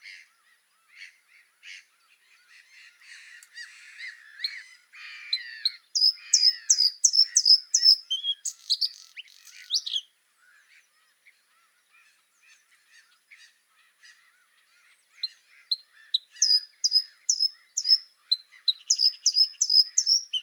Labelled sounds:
Bluethroat (Luscinia svecica)
- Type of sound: song